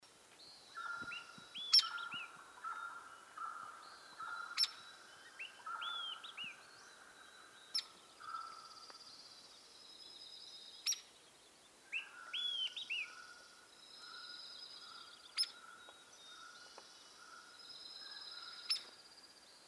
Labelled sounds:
Olive-sided Flycatcher (Contopus cooperi)
- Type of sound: call, song
- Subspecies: majorinus
- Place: La Corona Arriba, Sierra San Pedro Martir, Baja California, Mexico
- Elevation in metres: 2400
- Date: 2006-05-11